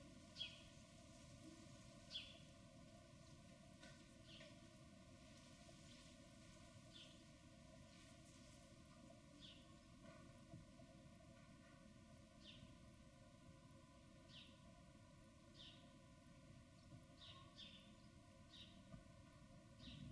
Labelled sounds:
House Sparrow (Passer domesticus)